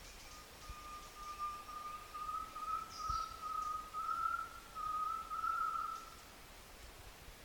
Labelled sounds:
Great Tinamou (Tinamus major)
- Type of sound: song
- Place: TCU Research Station, Costa Rica
- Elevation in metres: 700
- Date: 2011-03-19 05:30
- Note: Unseen bird, primary forest